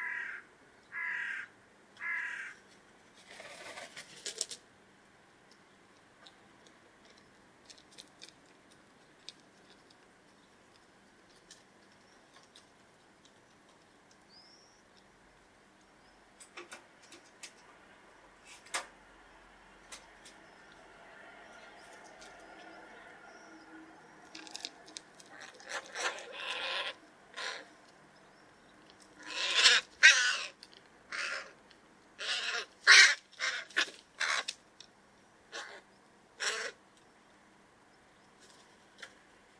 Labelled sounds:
Hooded Crow (Corvus cornix)